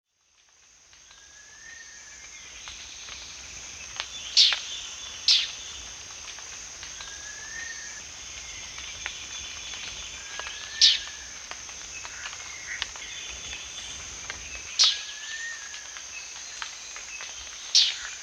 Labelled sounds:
Wedge-billed Woodcreeper (Glyphorynchus spirurus)
- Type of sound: call
- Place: Paucarillo, rio Orosa, Loreto, Peru
- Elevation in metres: 100